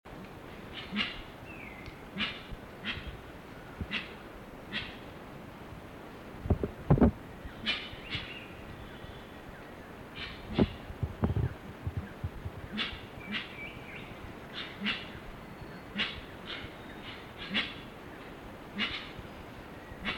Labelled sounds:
Grey-winged Trumpeter (Psophia crepitans)
- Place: Centro de Investigaciones Ecológicas La Macarena, Río Duda, Colombia
- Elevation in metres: 500
- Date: 1996-01-01